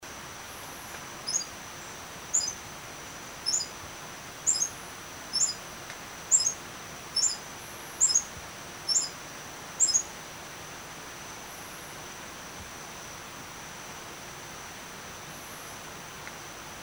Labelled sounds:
Streak-necked Flycatcher (Mionectes striaticollis)
- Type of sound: song
- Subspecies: columbianus
- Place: Zamora-Chinchipe: above 'Cabañas Yankuam' 2 km S Las Orchideas, Nangaritza Valley, Ecuador
- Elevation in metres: 1600
- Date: 2008-02-11 13:00
- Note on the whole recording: Undergrowth of humid forest